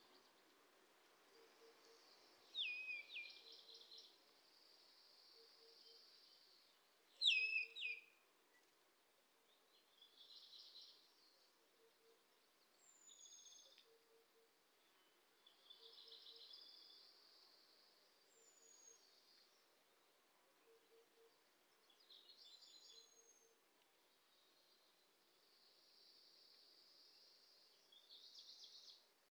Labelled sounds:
Grey-winged Blackbird (Turdus boulboul)
- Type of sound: call